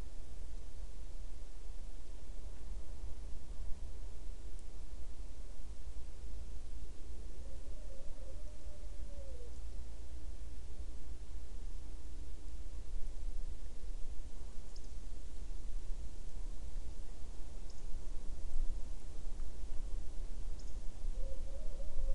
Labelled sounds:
Eurasian Woodcock (Scolopax rusticola)